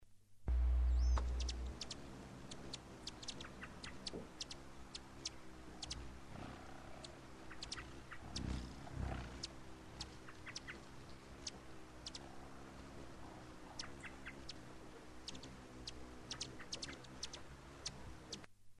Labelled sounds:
White-bellied Woodstar (Chaetocercus mulsant)
- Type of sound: call
- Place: Reserva Tapichalaca, Valladolid, Zamora-Chinchipe, Ecuador
- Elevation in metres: 2450
- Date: 2005-12-19 14:00